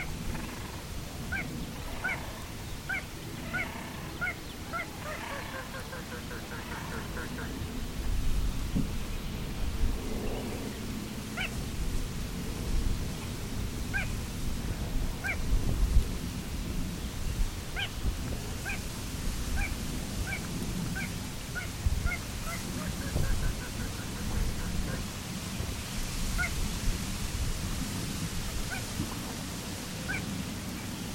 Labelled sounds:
Little Crake (Zapornia parva)
- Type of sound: song